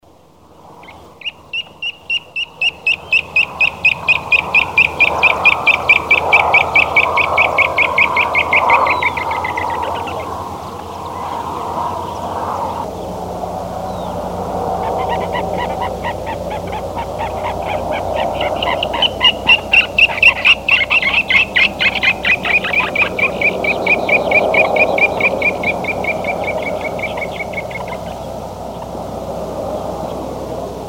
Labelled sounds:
White-throated Cacholote (Pseudoseisura gutturalis)
- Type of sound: duet, song
- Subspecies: gutturalis
- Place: near San Antonio Oeste, Río Negro, Argentina
- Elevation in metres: 100
- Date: 2000-12-27
- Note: In Larrea monte scrub, not far from a main road. The first interval is shorttened